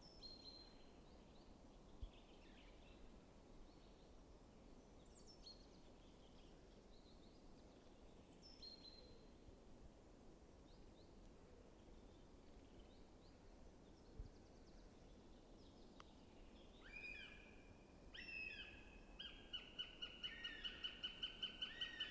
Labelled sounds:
Northern Goshawk (Accipiter gentilis)
- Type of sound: call